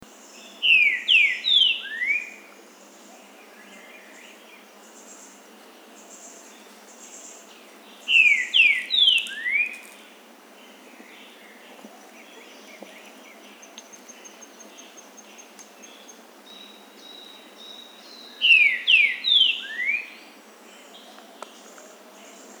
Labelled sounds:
Green-winged Saltator (Saltator similis)
- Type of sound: song
- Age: adult
- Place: Reserva Biológica do Tinguá, Nova Iguaçu, RJ, Brazil
- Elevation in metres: 620
- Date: 2020-10-23 11:00